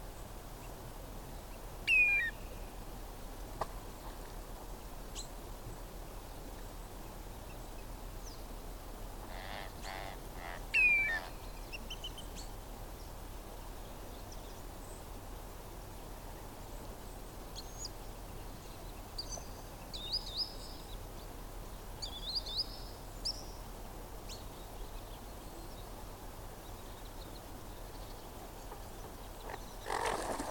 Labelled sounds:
Wood Sandpiper (Tringa glareola)